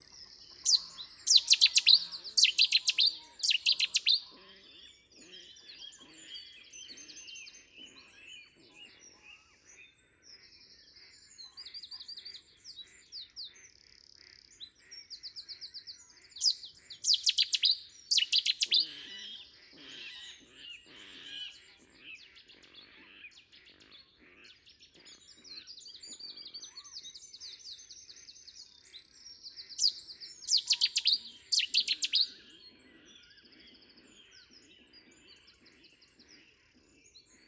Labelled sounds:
Cetti's Warbler (Cettia cetti)
- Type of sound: song
- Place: Faxfleet, East Riding of Yorkshire, England, United Kingdom
- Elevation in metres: 0
- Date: 2021-04-17 05:30